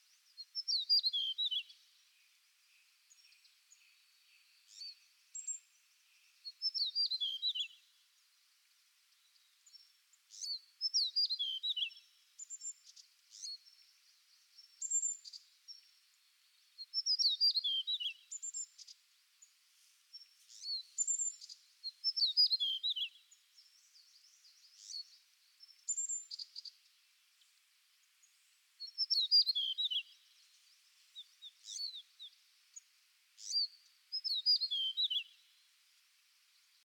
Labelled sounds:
Grey Bush Chat (Saxicola ferreus)
- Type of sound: song